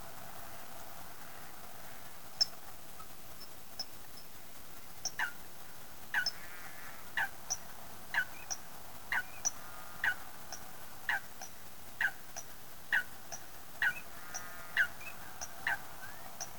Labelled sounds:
Eurasian Coot (Fulica atra)
- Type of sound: call, Sheep
- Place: Municipal District of Rosslare (near Coddstown), Wexford, County Wexford, Ireland
- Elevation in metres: 0
- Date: 2024-03-03 05:00